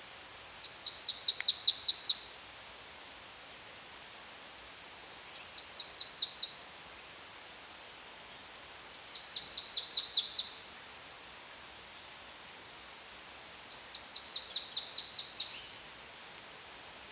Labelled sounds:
Marsh Tit (Poecile palustris)
- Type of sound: song
- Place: Gmina Turawa (near Zawada), województwo opolskie, Poland
- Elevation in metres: 160
- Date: 2022-02-26 08:30